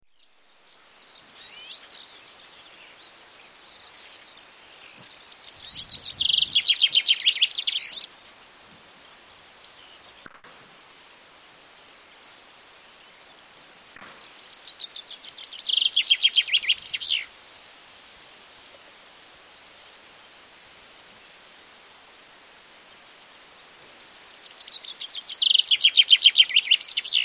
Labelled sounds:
European Serin (Serinus serinus)
- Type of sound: call
- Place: Kąty, Mazowieckie, Poland
- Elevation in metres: 100
- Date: 2009-06-13
- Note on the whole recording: Very loud Chaffinch with it's song and much quiter European Serin voices, probably young birds and their parent(s)